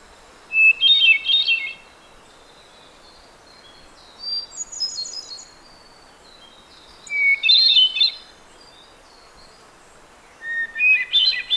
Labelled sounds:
Hermit Thrush (Catharus guttatus)
- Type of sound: song